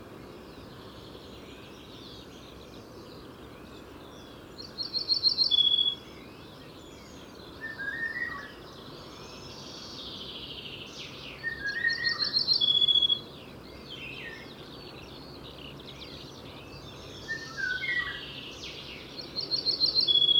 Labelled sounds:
Ortolan Bunting (Emberiza hortulana)
- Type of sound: song